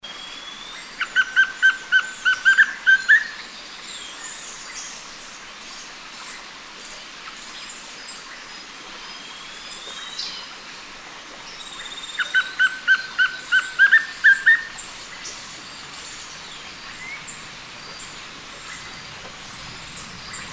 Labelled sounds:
Wing-barred Piprites (Piprites chloris)
- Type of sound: canto
- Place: Núcleo Caboclos - PETAR, Apiai-SP, São Paulo, Brazil
- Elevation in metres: 830
- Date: 2017-03-23 07:35